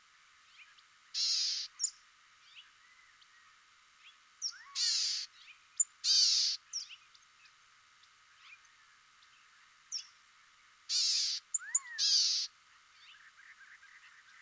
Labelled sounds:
Black-tailed Gnatcatcher (Polioptila melanura)
- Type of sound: song